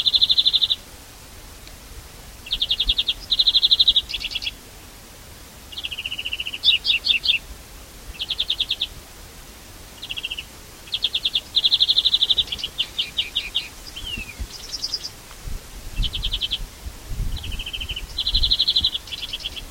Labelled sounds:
European Greenfinch (Chloris chloris)
- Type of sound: song